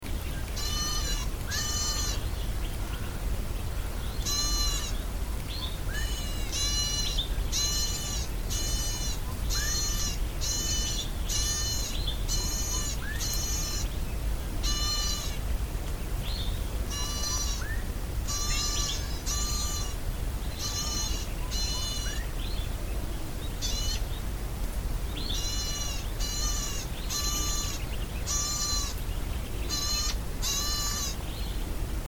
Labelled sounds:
Green-backed Camaroptera (Camaroptera brachyura)
- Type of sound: call
- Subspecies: constans
- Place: Inhaca island, Mozambique
- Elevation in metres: 10
- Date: 2010-08-08 09:00